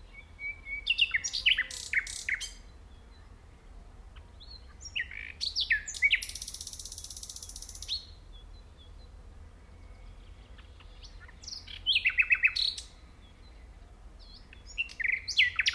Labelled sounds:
Common Nightingale (Luscinia megarhynchos)
- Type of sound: song